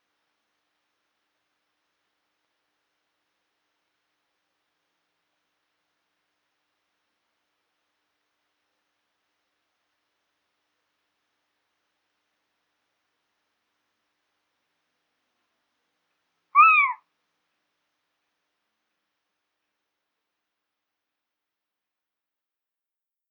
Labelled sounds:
Little Owl (Athene noctua)
- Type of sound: call